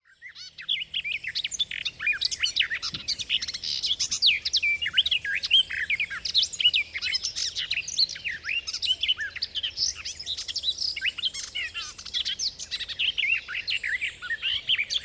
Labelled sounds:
Garden Warbler (Sylvia borin)
- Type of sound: song
- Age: adult
- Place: Arrondissement de Poitiers (near Quinçay), Vienne, Nouvelle-Aquitaine, France
- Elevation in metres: 130
- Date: 2022-05-21 08:30